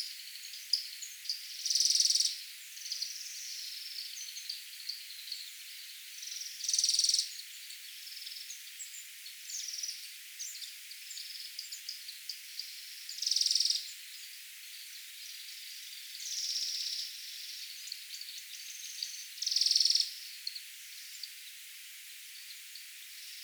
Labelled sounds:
Thorn-tailed Rayadito (Aphrastura spinicauda)
- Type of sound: call